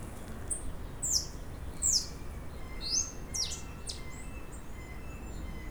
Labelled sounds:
Rusty-crowned Ground Sparrow (Melozone kieneri)
- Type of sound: song
- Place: Cuernavaca, Cuernavaca, Morelos, Mexico
- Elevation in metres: 1600
- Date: 2023-03-02 07:00